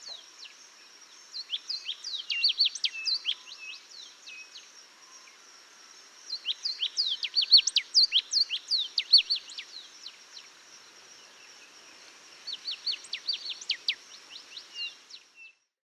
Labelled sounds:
Striped Pipit (Anthus lineiventris)
- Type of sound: song